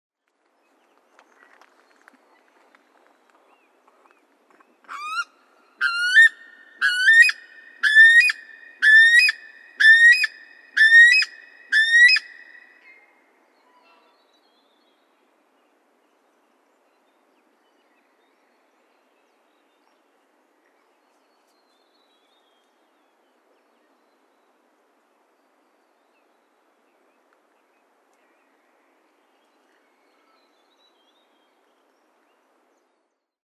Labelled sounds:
Weka (Gallirallus australis)
- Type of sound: song
- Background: Tui (Prosthemadera novaeseelandiae), Tomtit (Petroica macrocephala)
- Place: Paparoa National Park, New Zealand
- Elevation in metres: 300
- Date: 2016-11-17 17:30
- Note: Response to playback from an individual foraging along road in grass meadow edge of lowland podocarp forest